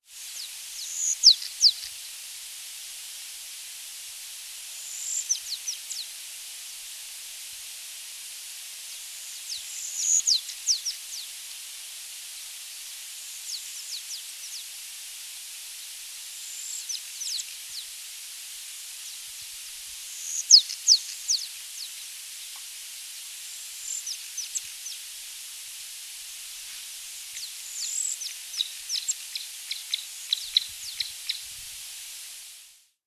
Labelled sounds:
Ash-breasted Sierra Finch (Geospizopsis plebejus)
- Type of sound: song
- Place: Juliaca area, Puno, Peru
- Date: 2009-08-04 06:00
- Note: ID certainty 100%. (Archiv. tape 548 side A track 20 seq. A)